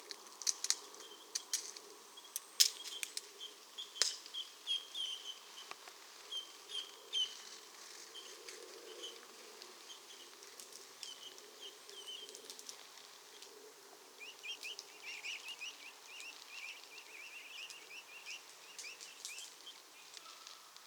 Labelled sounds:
Eurasian Bullfinch (Pyrrhula pyrrhula)
- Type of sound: flight call
- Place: Gambaiseuil, Yvelines, Île-de-France, France
- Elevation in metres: 150
- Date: 2019-12-28 09:00